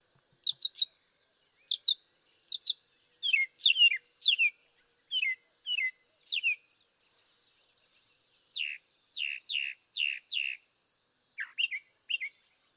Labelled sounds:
Northern Mockingbird (Mimus polyglottos)
- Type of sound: imitation, song
- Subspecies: polyglottos
- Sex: male
- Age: adult
- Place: San Pablo Etla, San Pablo Etla, Oaxaca, Mexico
- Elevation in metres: 1700
- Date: 2021-07-06 07:30